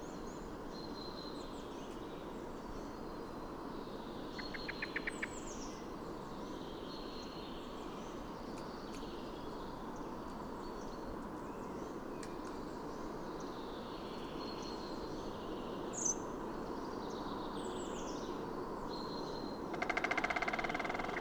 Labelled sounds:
White-backed Woodpecker (Dendrocopos leucotos)
- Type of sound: drumming